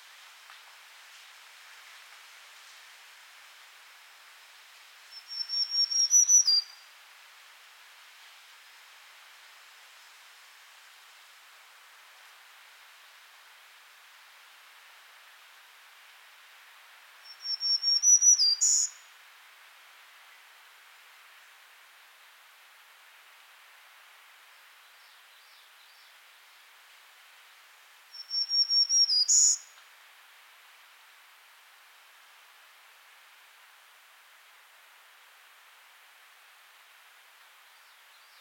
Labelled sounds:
Black-throated Green Warbler (Setophaga virens)
- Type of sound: song